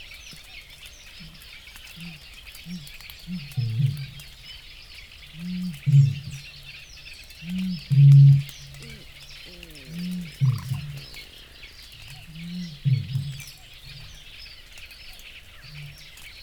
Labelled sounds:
Eurasian Bittern (Botaurus stellaris)
- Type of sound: song
- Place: Mendip District (near Westhay), Somerset, England, United Kingdom
- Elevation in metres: 0
- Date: 2017-05-14 05:21
- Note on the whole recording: Bittern song soundscape ... not filtered ... open lavalier mics clipped to T bar fastened to a fishing bank stick ... background noise ... finished raining though droplets falling from trees